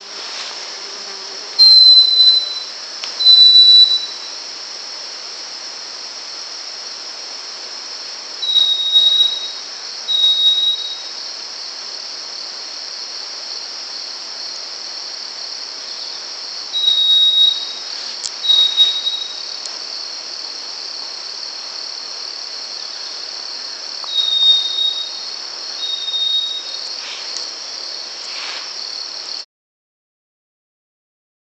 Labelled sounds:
Southern Nightingale-Wren (Microcerculus marginatus)
- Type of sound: song
- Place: Cerro La Potenciana Puriscal, San José, Costa Rica
- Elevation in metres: 1500
- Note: Scaly-breasted wren Johan Chaves 2016